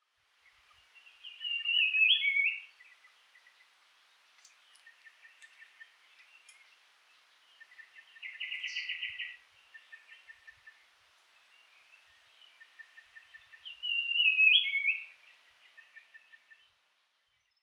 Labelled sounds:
Brown-cheeked Fulvetta (Alcippe poioicephala)
- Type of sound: song
- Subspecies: alearis
- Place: Phou Xuang, Lak Sip, Luang Prabang, Laos
- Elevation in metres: 700
- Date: 2023-12-08 09:00